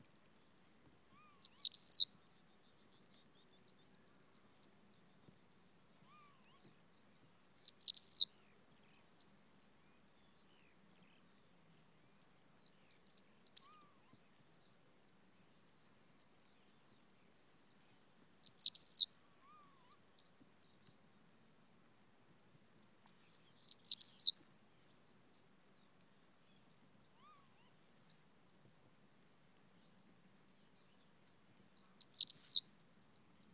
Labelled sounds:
Western Yellow Wagtail (Motacilla flava)
- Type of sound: song
- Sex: male
- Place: Asköviken, Västerås, Sweden
- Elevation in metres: 10
- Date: 2014-06-15 17:06